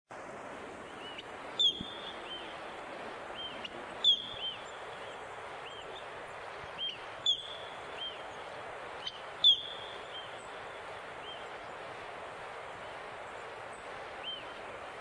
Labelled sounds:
Chilean Flicker (Colaptes pitius)
- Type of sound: call
- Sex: female, male
- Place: Lago Paimún, Huiliches, Neuquén, Argentina
- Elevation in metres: 950
- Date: 1999-02-03 11:30
- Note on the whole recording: Calls of two birds, possibly alarmed. On the ground or in fallen trunks, in a large clearing in Nothofagus forest